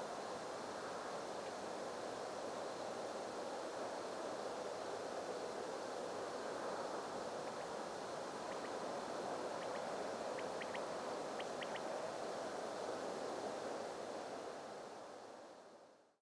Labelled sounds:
Common Quail (Coturnix coturnix)
- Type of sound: nocturnal flight call